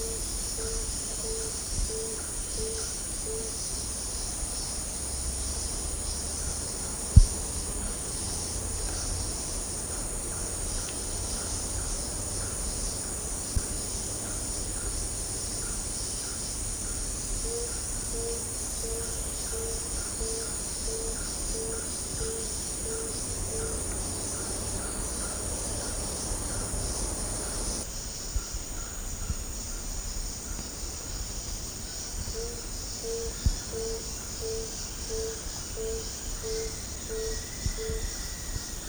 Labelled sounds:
Five-colored Barbet (Capito quinticolor)
- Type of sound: song